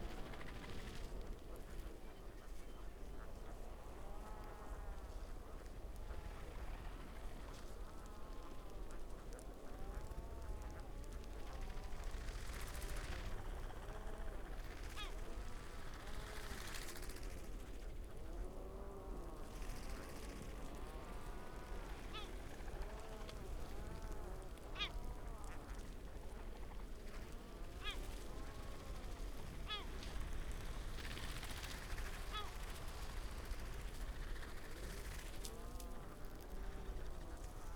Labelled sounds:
Atlantic Puffin (Fratercula arctica)
- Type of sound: call